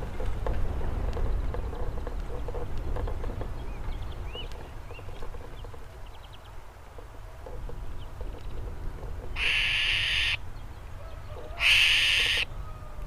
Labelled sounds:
Black-winged Kite (Elanus caeruleus)